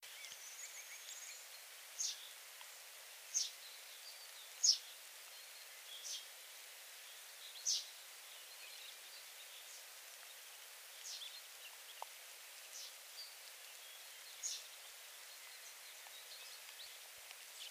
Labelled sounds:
Common Chaffinch (Fringilla coelebs)
- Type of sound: call
- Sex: male
- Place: Gmina Kock (near Zakalew), Lubartów County, Lublin Voivodeship, Poland
- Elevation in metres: 130
- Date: 2014-04-06 15:00
- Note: sparrow-like call during light rain